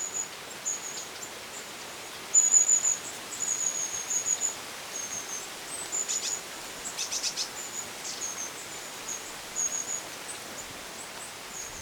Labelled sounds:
Long-tailed Tit (Aegithalos caudatus)
- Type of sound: call